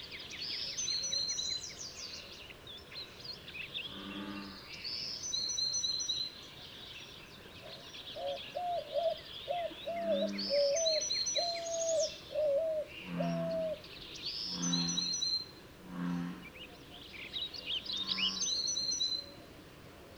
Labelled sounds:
White-winged Dove (Zenaida asiatica)
- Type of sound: song